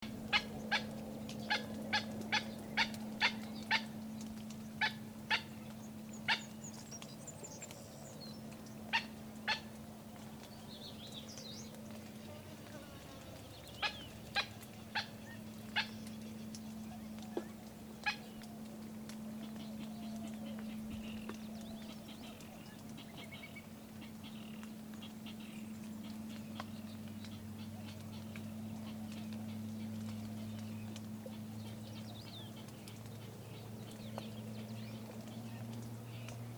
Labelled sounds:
Ridgway's Rail (Rallus obsoletus)
- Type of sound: call
- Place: Estero Santa Cruz, Sonora, Mexico
- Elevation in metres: 0
- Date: 2014-05-20 10:00
- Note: Natural vocalization at dawn